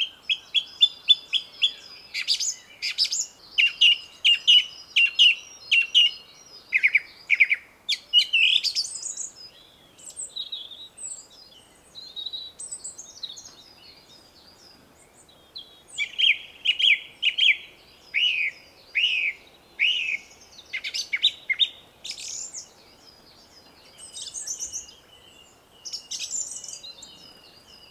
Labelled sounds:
Song Thrush (Turdus philomelos)